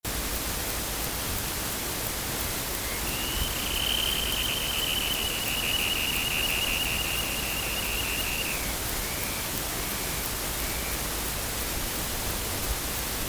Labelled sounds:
Dunlin (Calidris alpina)
- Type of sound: song
- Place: Skaw, Whalsay, Shetland, Scotland, United Kingdom
- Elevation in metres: 30
- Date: 2021-06-03 00:08